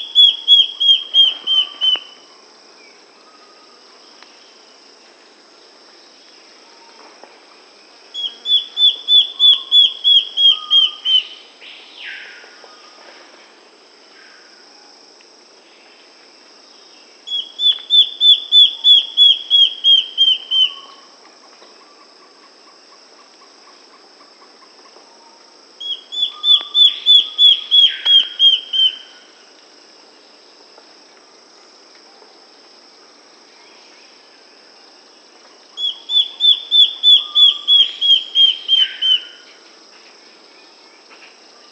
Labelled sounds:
Black-faced Antbird (Myrmoborus myotherinus)
- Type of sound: song